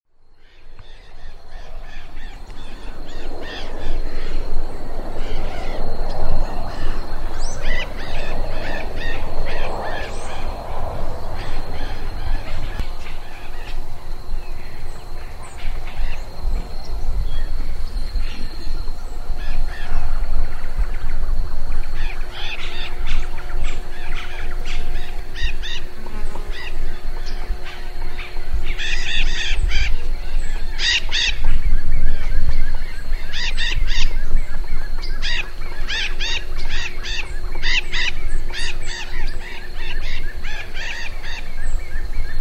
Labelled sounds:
Red-shouldered Macaw (Diopsittaca nobilis)
- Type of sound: flight call
- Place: Chapada dos Guimarães, Mato Grosso state, Brazil
- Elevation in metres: 700
- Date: 2011-06-08 07:00